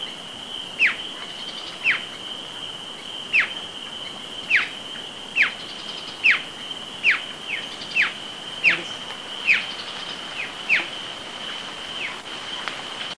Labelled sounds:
Silvery-flanked Antwren (Myrmotherula luctuosa)
- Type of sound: song